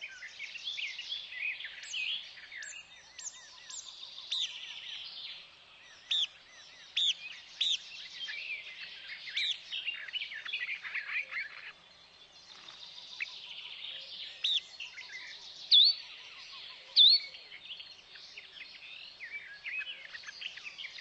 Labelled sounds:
Marsh Warbler (Acrocephalus palustris)
- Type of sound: song